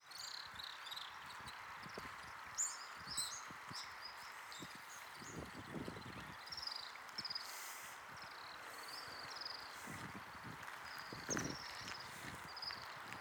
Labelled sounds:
Little Swift (Apus affinis)
- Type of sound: flight call
- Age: adult
- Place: Alhada, Makkah Principality, Makkah Province, Saudi Arabia
- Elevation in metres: 1100
- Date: 2024-02-27 13:30